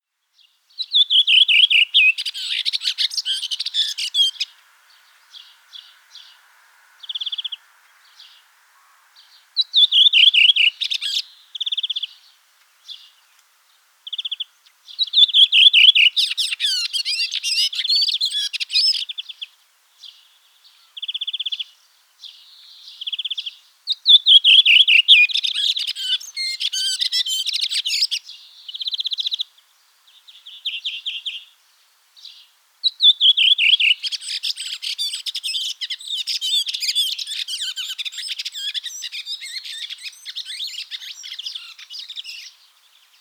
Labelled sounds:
Redwing (Turdus iliacus)
- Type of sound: song
- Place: Træna, Nordland, Norway
- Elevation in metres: 0
- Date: 2015-05-23 05:00